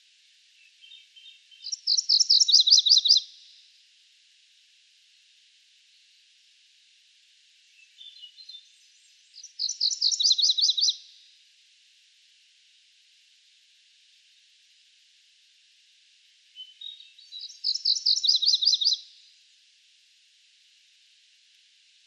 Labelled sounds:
MacGillivray's Warbler (Geothlypis tolmiei)
- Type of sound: song